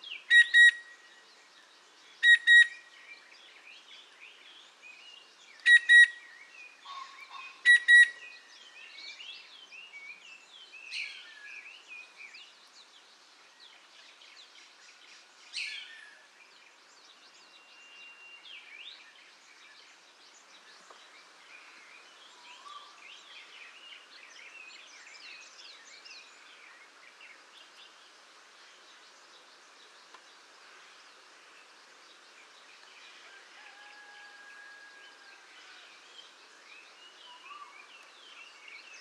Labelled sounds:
Chestnut-winged Cuckoo (Clamator coromandus)